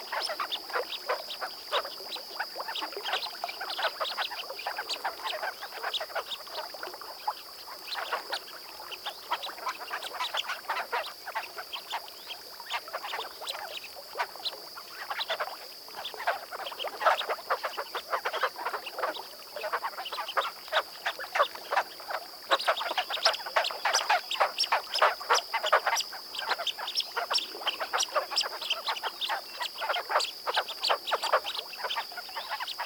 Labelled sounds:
Blue-winged Teal (Spatula discors)
- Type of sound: call